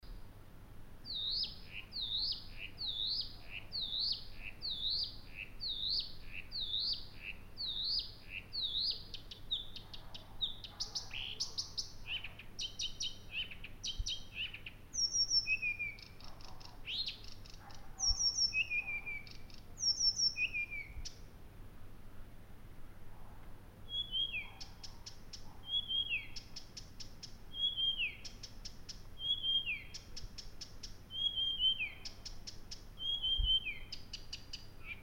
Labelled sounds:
Blyth's Reed Warbler (Acrocephalus dumetorum)
- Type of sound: song
- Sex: male
- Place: Gmina Sępopol (near Sępopol), Powiat bartoszycki, Warmińsko-Mazurskie, Poland
- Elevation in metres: 30
- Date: 2021-06-27 02:00